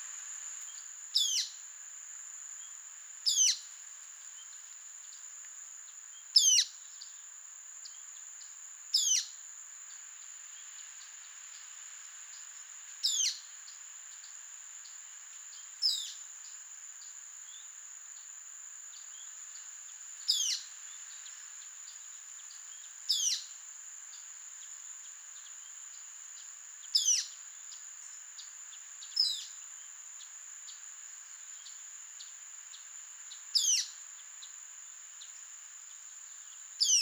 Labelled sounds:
Mangrove Warbler (Setophaga petechia)
- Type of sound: song
- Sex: male
- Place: Puerto Ceiba, Paraíso, Tabasco, Mexico
- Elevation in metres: 0
- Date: 2023-06-19 06:10